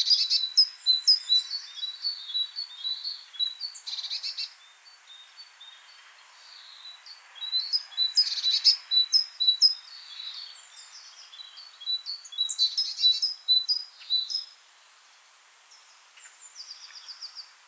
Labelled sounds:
Great Tit (Parus major)